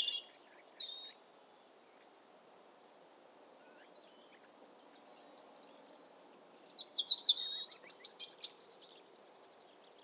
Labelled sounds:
European Robin (Erithacus rubecula)
- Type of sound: song